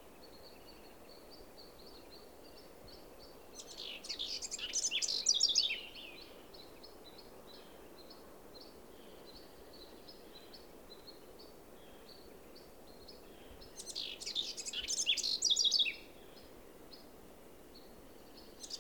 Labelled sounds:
House Wren (Troglodytes aedon)
- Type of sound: song